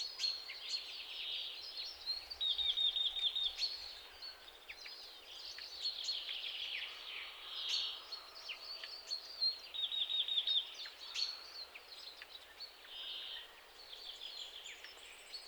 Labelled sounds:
Red Crossbill (Loxia curvirostra)
- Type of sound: song
- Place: Gmina Iłowo-Osada (near Iłowo-Osada), Działdowo County, Warmian-Masurian Voivodeship, Poland
- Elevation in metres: 160
- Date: 2014-04-06 09:30